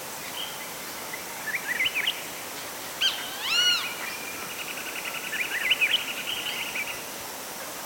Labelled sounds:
Rufous-winged Buzzard (Butastur liventer)
- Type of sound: call
- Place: Tambon Ban Luang, Amphoe Chom Thong, Chang Wat Chiang Mai, Thailand
- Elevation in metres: 600
- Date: 2014-03-05 07:30
- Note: Along forest road high above km 13